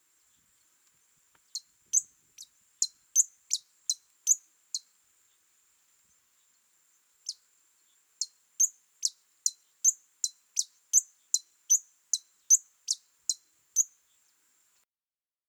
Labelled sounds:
White-vented Violetear (Colibri serrirostris)
- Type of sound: song